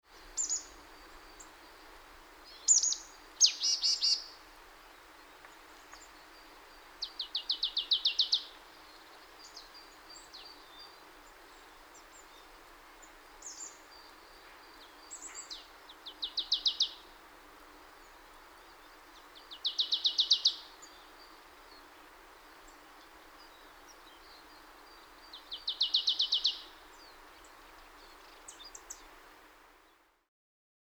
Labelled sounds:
Marsh Tit (Poecile palustris)
- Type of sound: call, song
- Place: Gmina Lipowiec Kościelny, Mława County, Masovian Voivodeship, Poland
- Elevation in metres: 170
- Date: 2017-03-13 13:00